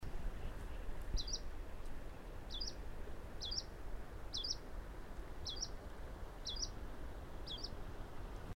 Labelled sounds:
Hume's Leaf Warbler (Phylloscopus humei)
- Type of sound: call
- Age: adult
- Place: Brandholmens reningsverk, Nyköping, Sweden
- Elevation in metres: 0
- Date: 2020-12-24 13:00